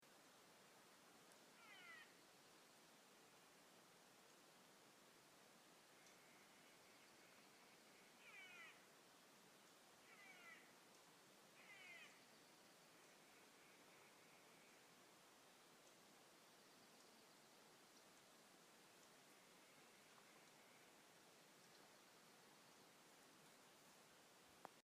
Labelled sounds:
Clark's Nutcracker (Nucifraga columbiana)
- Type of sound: call
- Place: Columbine Campground vicinity, Nye County, Nevada, United States
- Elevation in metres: 2600
- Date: 2015-07-06 09:00
- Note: This bird was one of a flock of a dozen or so, possibly multiple family groups foraging on a hillside of Pinyon-Juniper at about 9500ft elevation. It is giving a different call type than XC256080